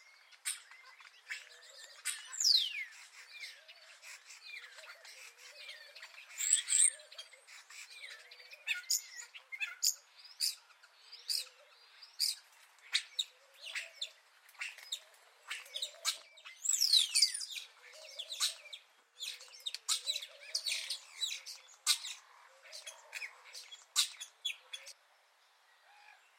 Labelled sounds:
Common Starling (Sturnus vulgaris)
- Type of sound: call